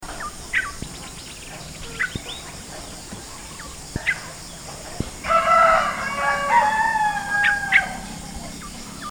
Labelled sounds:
Yellow-vented Bulbul (Pycnonotus goiavier)
- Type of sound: call
- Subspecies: analis
- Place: Kinabatangan District (near Kinabatangan), Bahagian Sandakan, Sabah, Malaysia
- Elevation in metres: 10
- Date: 2022-05-27 07:00